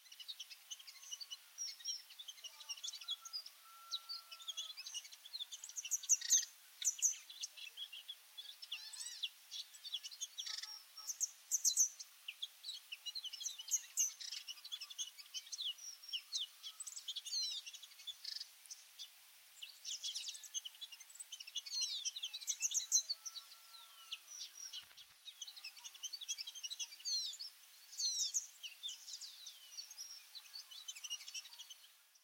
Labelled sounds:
Scarlet-chested Sunbird (Chalcomitra senegalensis)
- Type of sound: song
- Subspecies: senegalensis
- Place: Campement Kangaba, Koulikoro, Mali
- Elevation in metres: 400
- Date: 2016-01-10 08:30